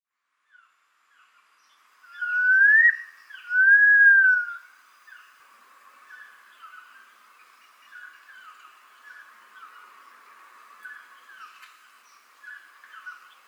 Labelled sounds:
Barred Puffbird (Nystalus radiatus)
- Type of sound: song
- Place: Reserva Las Tangaras, Mindo, Pichincha, Ecuador
- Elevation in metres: 1400
- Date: 2013-12-11 16:03